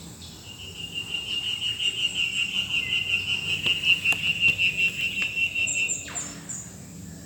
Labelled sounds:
Common Cicadabird (Edolisoma tenuirostre)
- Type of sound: song
- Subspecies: tenuirostre
- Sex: male
- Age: adult
- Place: Bilambil Heights, New South Wales, Australia
- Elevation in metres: 0
- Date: 2020-10-21 15:44